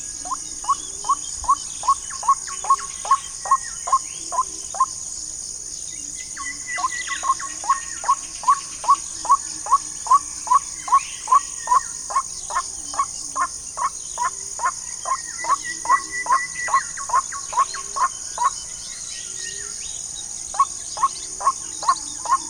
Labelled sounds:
White-breasted Waterhen (Amaurornis phoenicurus)
- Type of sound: song